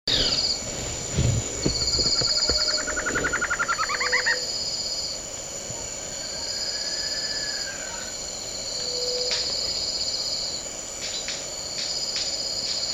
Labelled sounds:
Amazonian Antshrike (Thamnophilus amazonicus)
- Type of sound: song
- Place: Bosque Camino Chagra II / Comunidad Guacamayo - Araracuara / Solano, Caqueta, Colombia
- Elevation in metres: 130
- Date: 2022-02-19 06:00